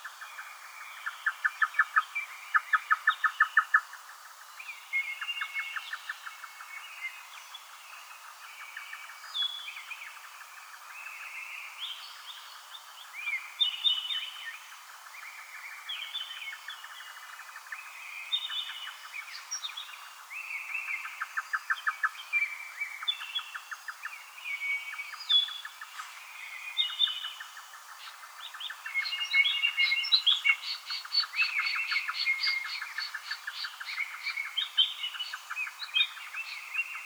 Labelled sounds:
Black-breasted Thrush (Turdus dissimilis)
- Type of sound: song